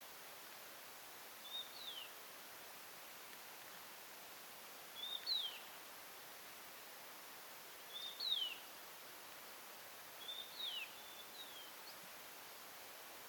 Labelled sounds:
Crested Lark (Galerida cristata)
- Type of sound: flight call
- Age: adult
- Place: Córdoba (near Santa Cruz), Córdoba, Andalucía, Spain
- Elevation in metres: 280
- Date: 2022-07-06
- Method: in the hand